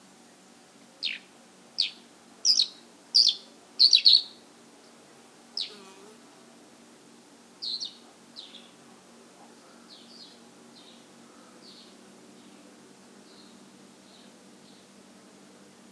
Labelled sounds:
Eurasian Skylark (Alauda arvensis)
- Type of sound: call, flight call
- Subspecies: arvensis
- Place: Knott End-on-Sea, Fylde, Lancashire, England, United Kingdom
- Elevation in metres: 0
- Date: 2016-09-15 10:12